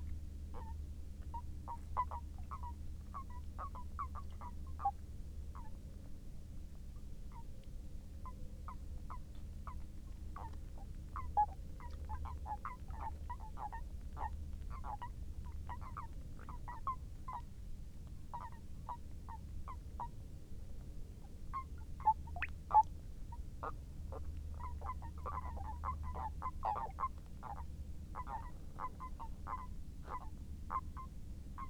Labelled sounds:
Common Toad (Bufo bufo)
- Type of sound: advertisement call